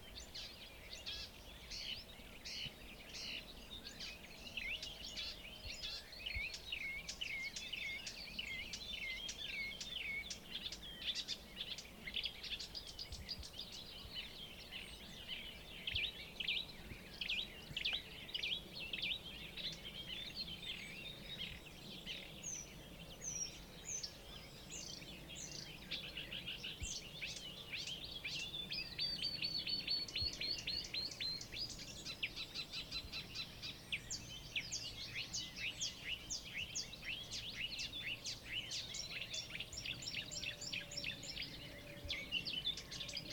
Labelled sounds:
Marsh Warbler (Acrocephalus palustris)
- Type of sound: song